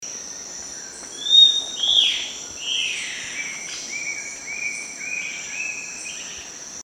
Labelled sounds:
Reddish-winged Bare-eye (Phlegopsis erythroptera)
- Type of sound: song
- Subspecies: erythroptera
- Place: Cirandeira Bela, Manacapuru, Amazonas, Brazil
- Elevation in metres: 20
- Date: 2020-07-02 06:30